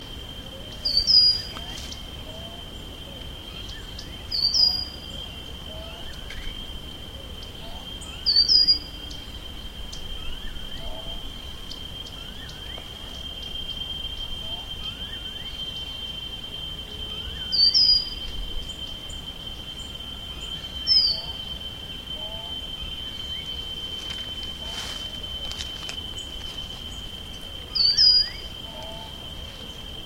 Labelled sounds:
Scrub Euphonia (Euphonia affinis)
- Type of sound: song
- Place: El Congo, El Congo, Santa Ana, El Salvador
- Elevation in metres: 900
- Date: 2013-03-19 07:00